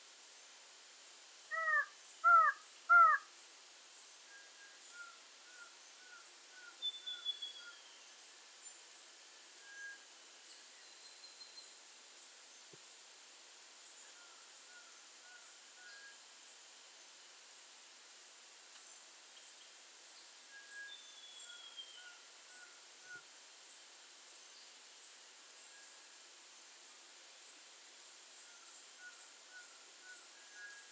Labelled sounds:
White-shouldered Antshrike (Thamnophilus aethiops)